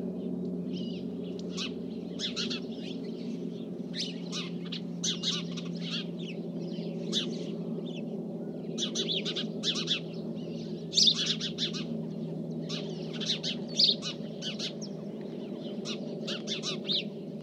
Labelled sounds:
House Sparrow (Passer domesticus)